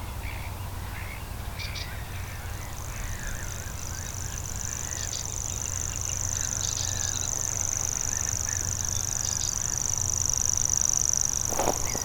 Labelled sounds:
Common Grasshopper Warbler (Locustella naevia)
- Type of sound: song